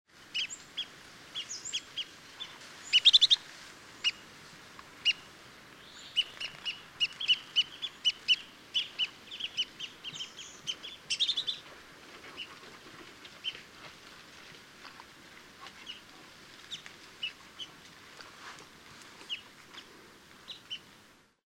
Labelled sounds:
Senegal Eremomela (Eremomela pusilla)
- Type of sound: call
- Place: Tendaba, Kiang Central, North Bank Division, Gambia
- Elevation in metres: 10
- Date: 2018-06-21 08:30